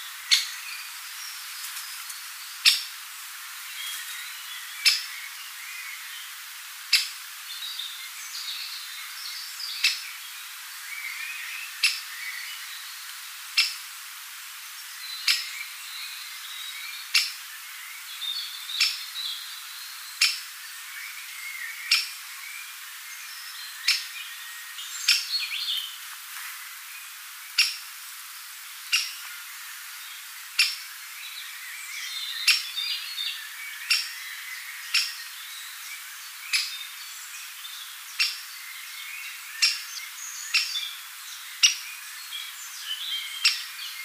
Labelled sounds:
Great Spotted Woodpecker (Dendrocopos major)
- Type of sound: call
- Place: Montardon, Pyrénées-Atlantiques, Aquitaine, France
- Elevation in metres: 200
- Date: 2013-06-01 11:00